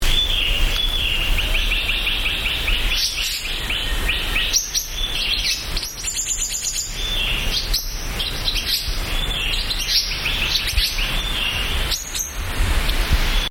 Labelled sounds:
Black-naped Monarch (Hypothymis azurea)
- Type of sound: call
- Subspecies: javana
- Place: Panaitan I, Banten, Java, Indonesia
- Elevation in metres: 0
- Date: 1986-06-22 11:30